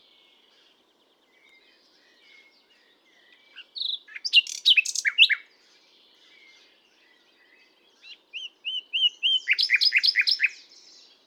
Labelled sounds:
Common Nightingale (Luscinia megarhynchos)
- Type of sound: song